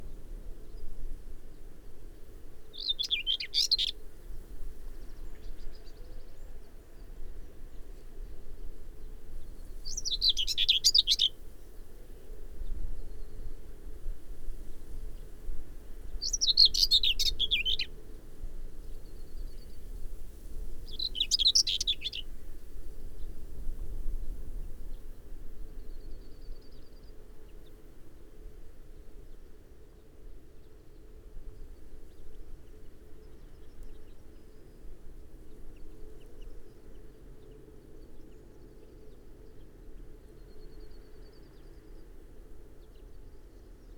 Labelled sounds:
Common Whitethroat (Curruca communis)
- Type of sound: song
- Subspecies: communis
- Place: Ryedale District, North Yorkshire, England, United Kingdom
- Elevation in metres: 90
- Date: 2020-07-28 06:05